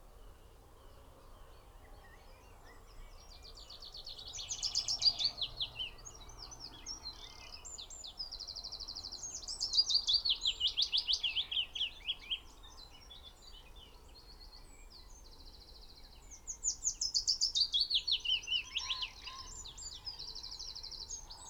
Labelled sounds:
Willow Warbler (Phylloscopus trochilus)
- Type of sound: song